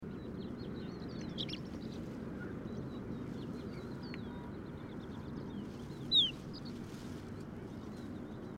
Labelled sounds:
Rufous-capped Lark (Calandrella eremica)
- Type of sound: call
- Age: adult
- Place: Al Habala, Ohd Rofida, Aseer Province, Saudi Arabia
- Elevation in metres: 2400
- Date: 2022-08-17 16:00